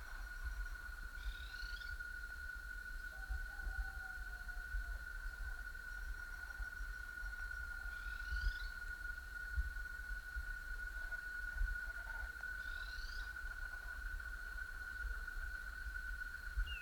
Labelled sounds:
Black-tailed Myiobius (Myiobius atricaudus)